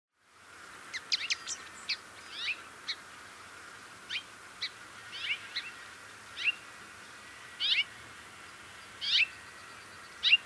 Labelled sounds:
House Finch (Haemorhous mexicanus)
- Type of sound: call, flight call
- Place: Bird and Butterfly Garden, Tijuana River Valley Regional Park, San Diego Co, California, United States
- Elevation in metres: 10
- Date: 2012-03-03 10:45